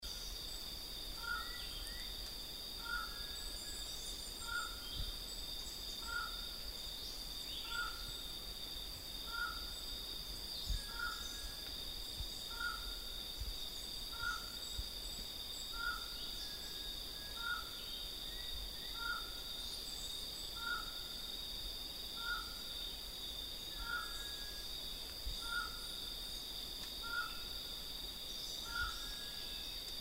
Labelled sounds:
Highland Tinamou (Nothocercus bonapartei)
- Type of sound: call
- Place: NP Tatama, Pueblo Rico. Risaralda department., Colombia
- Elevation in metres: 1900
- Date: 2010-04-12 7:45